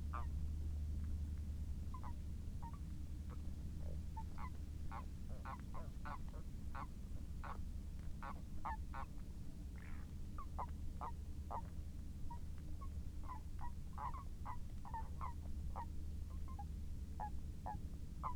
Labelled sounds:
Common Toad (Bufo bufo)
- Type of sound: advertisement call